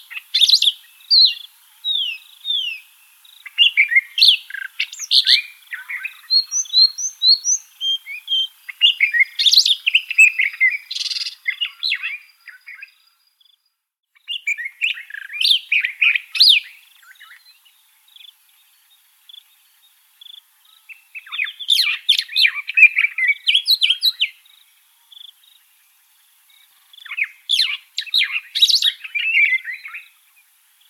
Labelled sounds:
White-throated Robin-Chat (Cossypha humeralis)
- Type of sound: song